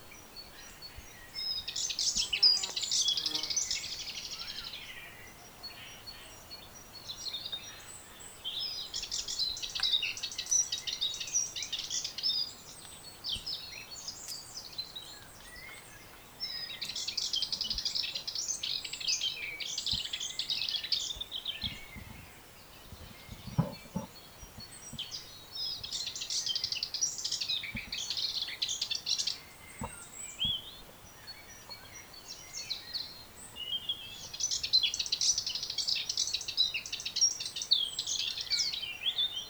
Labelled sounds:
Eastern Subalpine Warbler (Curruca cantillans)
- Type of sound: song